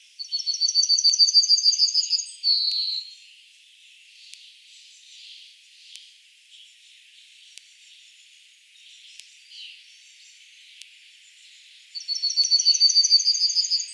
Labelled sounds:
Yellowhammer (Emberiza citrinella)
- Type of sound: song
- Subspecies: citrinella
- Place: Bogenseekette, Lietzengrabenniederung, Berlin, Germany
- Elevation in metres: 50
- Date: 2014-05-29 08:17